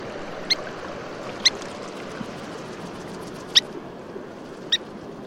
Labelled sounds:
Sanderling (Calidris alba)
- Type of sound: call
- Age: adult
- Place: Zackenberg Research Station, Greenland, Denmark
- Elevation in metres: 30
- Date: 2018-07-08 16:00